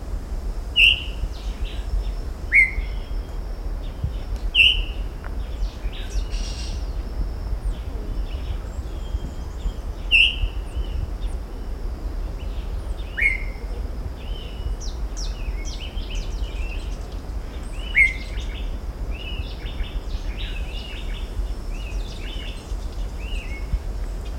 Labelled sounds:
Black-striped Sparrow (Arremonops conirostris)
- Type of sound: song